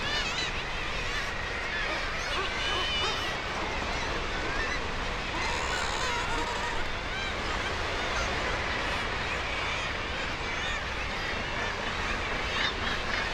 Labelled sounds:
Black-legged Kittiwake (Rissa tridactyla)